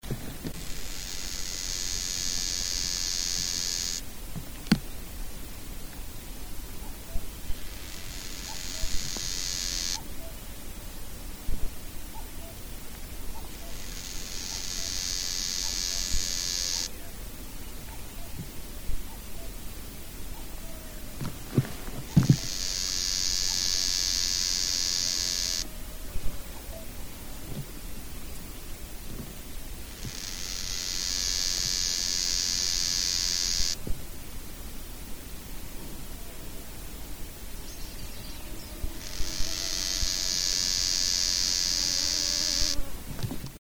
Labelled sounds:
Chinese Bush Warbler (Locustella tacsanowskia)
- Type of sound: song
- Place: Arkharinskiy rayon, Amurskaya oblast', Russian Federation
- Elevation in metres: 100
- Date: 2015-06-09 06:30